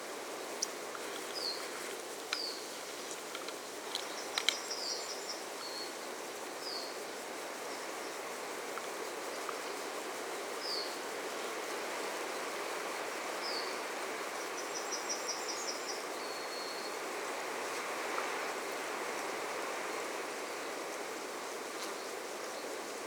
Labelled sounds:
Pine Bunting (Emberiza leucocephalos)
- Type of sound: call
- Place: Kabansky District, Buryatiya Republits, Russian Federation
- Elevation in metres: 460
- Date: 2019-06-23 05:00